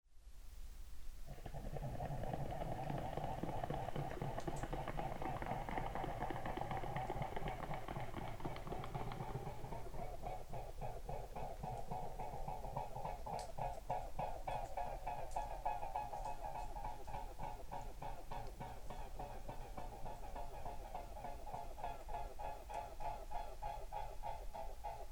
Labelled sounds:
Mute Swan (Cygnus olor)
- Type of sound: flight call
- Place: Akcja Siemianowka Bird Ringing Station (near Siemianowka), Podlaskie Voivodeship, Poland
- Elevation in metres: 150
- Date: 2021-09-27 22:00